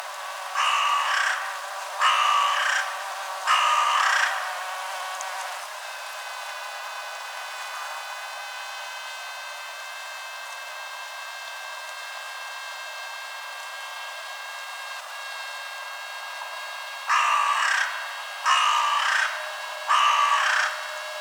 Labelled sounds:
Carrion Crow (Corvus corone)
- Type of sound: call
- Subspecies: orientalis
- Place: Baikal Ringing Station, Tankhoy, Irkutsk, Russian Federation
- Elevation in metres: 440
- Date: 2018-06-08 11:33